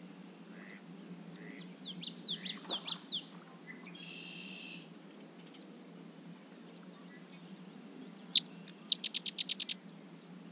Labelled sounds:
Sedge Wren (Cistothorus stellaris)
- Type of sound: song